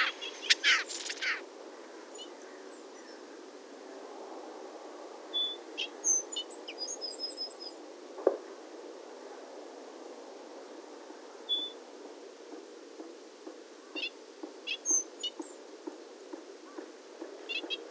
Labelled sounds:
Corsican Finch (Carduelis corsicana)